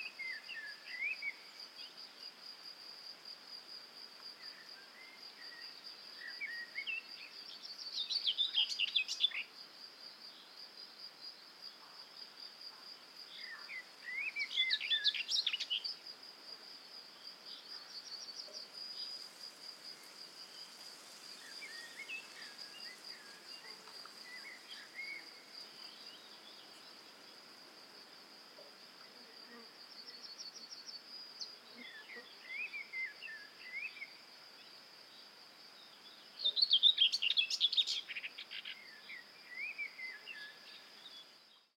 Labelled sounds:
Common Whitethroat (Curruca communis)
- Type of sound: song